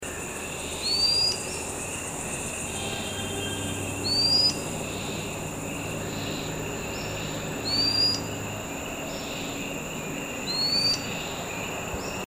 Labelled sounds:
White-lored Tyrannulet (Ornithion inerme)
- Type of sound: call
- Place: Tarapoto tunnel, Peru
- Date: 2011-09-15